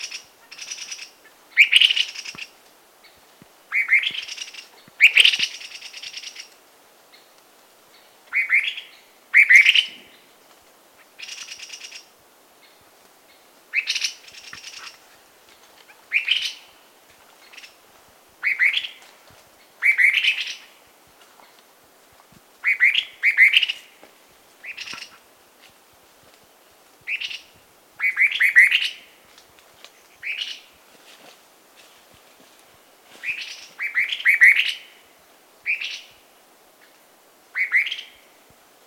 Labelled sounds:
Streak-breasted Scimitar Babbler (Pomatorhinus ruficollis)
- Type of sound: call
- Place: Lower Mandala road, Arrunachal Pradesh, India
- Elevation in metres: 2400
- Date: 2017-02-27 12:00
- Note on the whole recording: 5-6 birds in bushes next to road, 8 km north of Mandala Pass